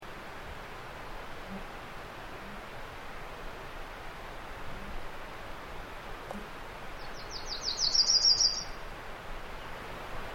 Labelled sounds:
Myrtle Warbler (Setophaga coronata)
- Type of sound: song
- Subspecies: coronata
- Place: Yale-Meyers Forest, Union, Tolland County, Connecticut, United States
- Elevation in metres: 240
- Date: 2015-05-02 13:00
- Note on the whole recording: Male singing 20m up in large pine. Shortened intervals between vocalizations